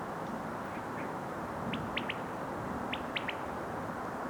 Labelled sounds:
Common Quail (Coturnix coturnix)
- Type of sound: flight call, nocturnal flight call
- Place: Savigny-sur-Orge, Essonne, Île-de-France, France
- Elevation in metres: 50
- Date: 2019-05-23 23:16
- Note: A song sentence in flight during night migration